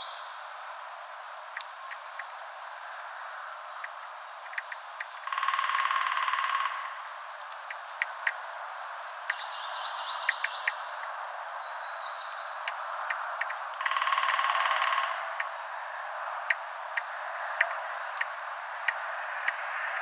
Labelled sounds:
Lesser Spotted Woodpecker (Dryobates minor)
- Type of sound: drumming